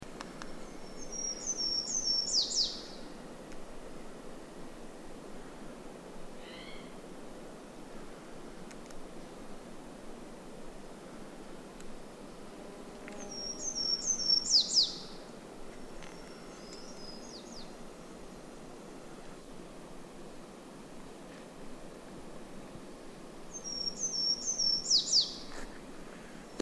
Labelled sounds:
Townsend's Warbler (Setophaga townsendi)
- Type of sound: song
- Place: Broom Hill, Sooke, Vancouver Island, BC, Canada
- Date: 2013-04-25 12:16